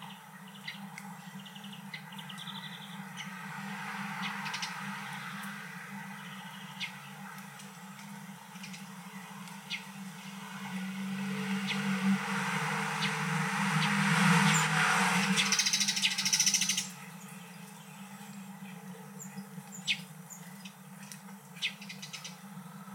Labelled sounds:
Great Tit (Parus major)
- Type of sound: alarm call